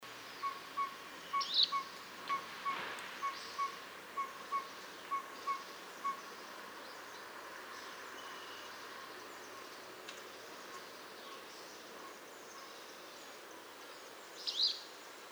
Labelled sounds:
Mountain Pygmy Owl (Glaucidium gnoma)
- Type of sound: call
- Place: Mesa El Campanero, Yécora, Sonora, Mexico
- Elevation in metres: 2000
- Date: 2013-08-16 10:48
- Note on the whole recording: Individual No 2 recorded on this date; faint pygmy-owl off to the side is a recording